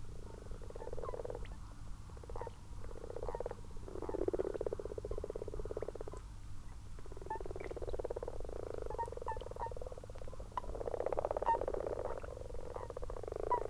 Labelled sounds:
Common Frog (Rana temporaria)
- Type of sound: advertisement call